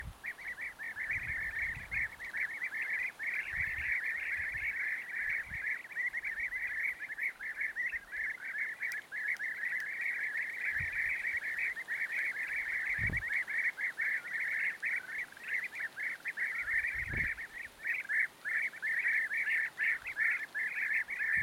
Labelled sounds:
European Bee-eater (Merops apiaster)
- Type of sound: call
- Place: Kikinda (near Sajan), Severnobanatski okrug, Vojvodina, Serbia
- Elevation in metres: 70
- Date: 2017-08-21 10:00
- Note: flock of at least 50 individuals, foraging and resting in trees and on ground